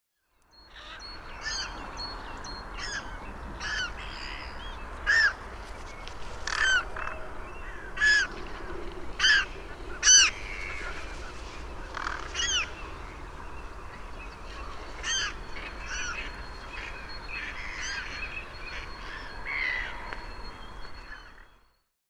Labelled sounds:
Common Gull (Larus canus)
- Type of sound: call
- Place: Provinciaal Overstromingsgebied Jutse Plassen (near Putte), Antwerpen, Vlaanderen, Belgium
- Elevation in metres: 10
- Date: 2021-01-31 09:00